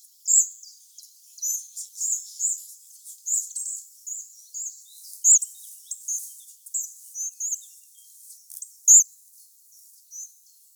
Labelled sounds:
Hawfinch (Coccothraustes coccothraustes)
- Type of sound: call, song
- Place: Hesse (near Frankfurt am Main), Darmstadt, Hessen, Germany
- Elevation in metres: 160
- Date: 2021-06-11 09:00